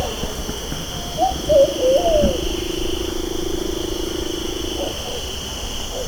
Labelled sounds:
Scarlet-banded Barbet (Capito wallacei)
- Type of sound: song
- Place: Plataforma, San Martin, Peru
- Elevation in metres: 1600
- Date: 2022-11-09 07:00